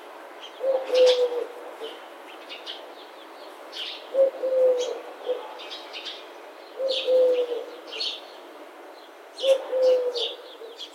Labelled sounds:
Eurasian Collared Dove (Streptopelia decaocto)
- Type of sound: call